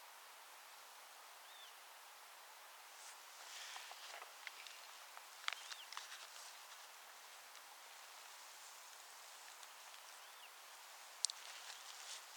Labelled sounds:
Western Marsh Harrier (Circus aeruginosus)